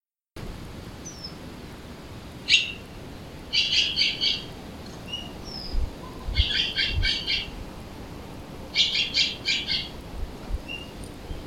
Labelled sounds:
Taiwan Blue Magpie (Urocissa caerulea)
- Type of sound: call
- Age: adult
- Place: Taiwan, Nantou County, Taiwan Province
- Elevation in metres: 700
- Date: 2020-02-25 16:30